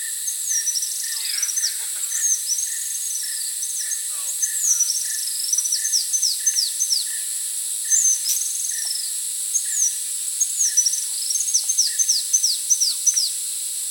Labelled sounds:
Ruby-cheeked Sunbird (Chalcoparia singalensis)
- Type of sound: song
- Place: Danum Valley Field Centre, Sabah, Malaysia
- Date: 2019-09-26 15:36
- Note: An adult male and a juvenile male seen. The adult male was incessantly flicking its tail up and down while caling to the juvenile, and the younger bird kept hopping away from it